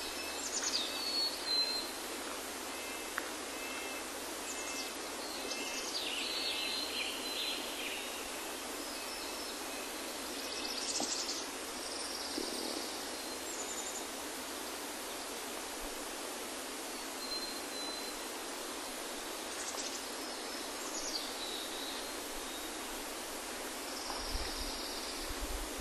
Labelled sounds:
Mountain Chickadee (Poecile gambeli)